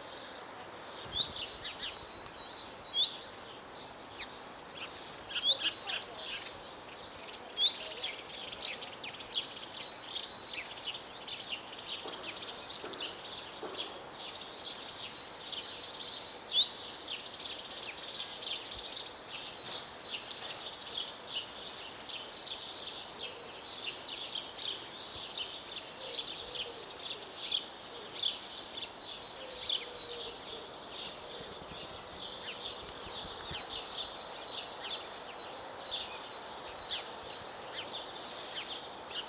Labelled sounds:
Common Redstart (Phoenicurus phoenicurus)